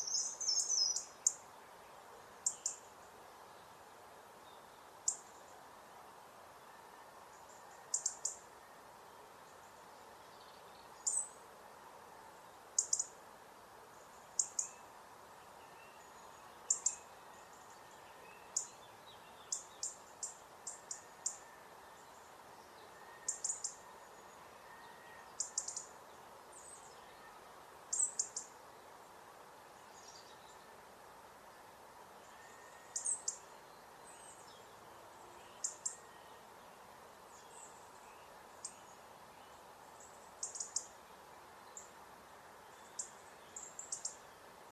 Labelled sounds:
European Robin (Erithacus rubecula)